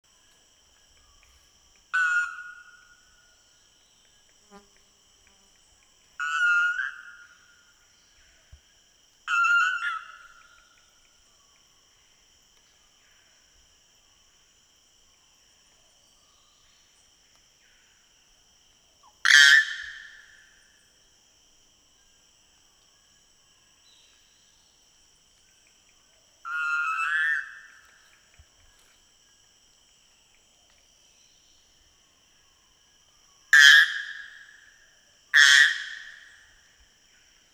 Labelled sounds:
White Bellbird (Procnias albus)
- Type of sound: song
- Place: Bagre, State of Pará, Brazil
- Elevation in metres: 20
- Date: 2015-06-23 09:30
- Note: Terra firme. A female-plumaged young male learning to sing, in a lek with two or three adult males